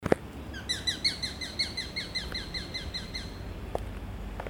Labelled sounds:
Plain-breasted Hawk (Accipiter ventralis)
- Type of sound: flight call
- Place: Escuque, Escuque, Trujillo, Venezuela
- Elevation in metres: 1200
- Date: 2019-05-11 07:46
- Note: Estaba un par de la especie, los cuales volaban entre arboles del bosque de Pinos y a la vez vocalizaban